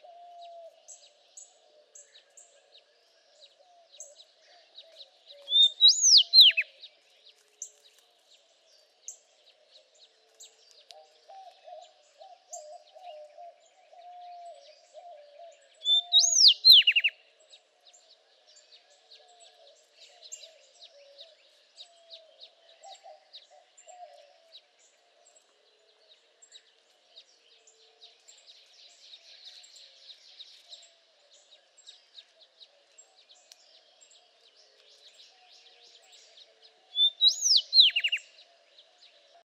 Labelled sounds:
Happy Wren (Pheugopedius felix)
- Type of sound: song